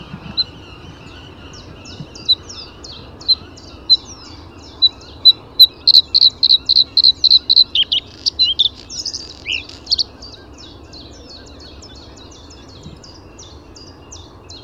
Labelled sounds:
Bluethroat (Luscinia svecica)
- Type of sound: song
- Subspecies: cyanecula
- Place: Lexmond, Vijfheerenlanden, Utrecht, Netherlands
- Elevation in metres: 0
- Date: 2022-03-27 9:40